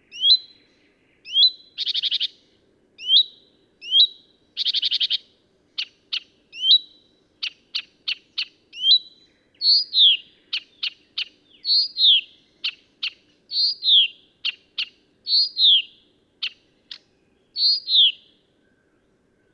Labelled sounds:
Blyth's Reed Warbler (Acrocephalus dumetorum)
- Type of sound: song